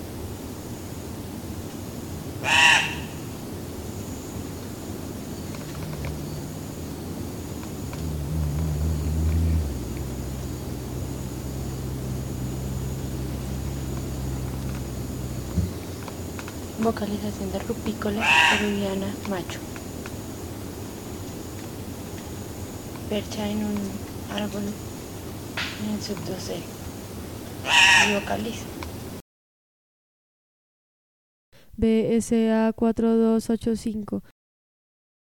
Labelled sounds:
Andean Cock-of-the-rock (Rupicola peruvianus)